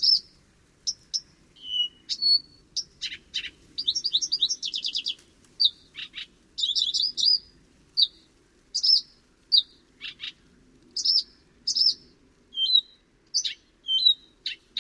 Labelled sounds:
Blyth's Reed Warbler (Acrocephalus dumetorum)
- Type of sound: song